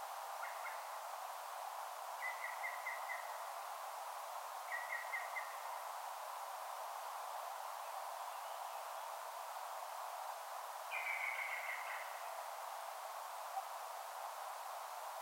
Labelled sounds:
European Green Woodpecker (Picus viridis)